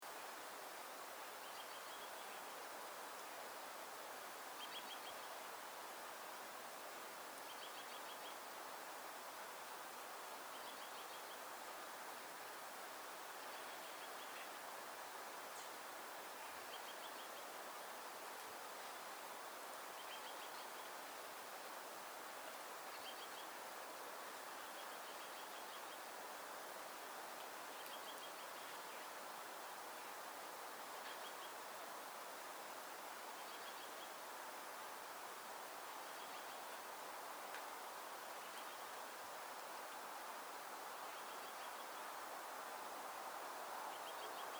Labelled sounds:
American Robin (Turdus migratorius)
- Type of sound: call
- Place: Westwood, Plumas County, California, United States
- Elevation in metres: 1400
- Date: 2024-03-23 06:30